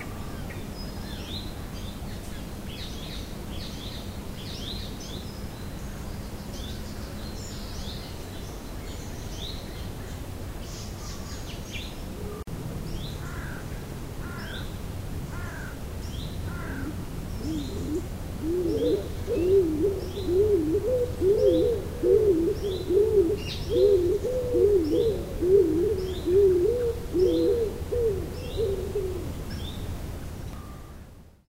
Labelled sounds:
Stock Dove (Columba oenas)
- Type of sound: song